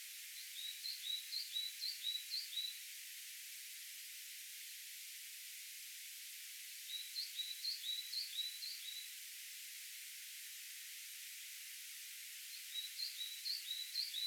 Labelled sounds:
Coal Tit (Periparus ater)
- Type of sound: song